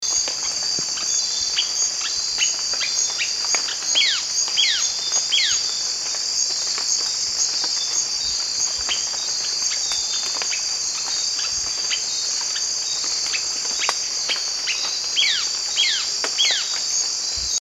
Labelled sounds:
Ochre-bellied Flycatcher (Mionectes oleagineus)
- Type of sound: song
- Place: Itacoatiara, Itacoatiara, Amazonas, Brazil
- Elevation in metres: 20
- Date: 2018-12-07 07:00